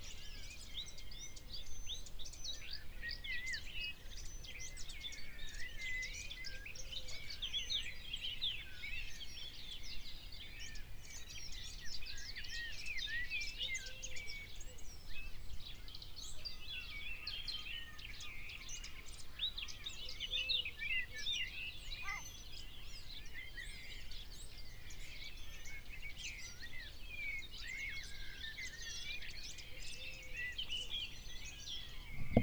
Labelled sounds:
Common Blackbird (Turdus merula)